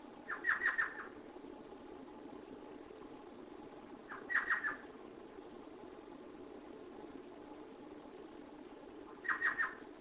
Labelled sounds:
Elf Owl (Micrathene whitneyi)
- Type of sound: call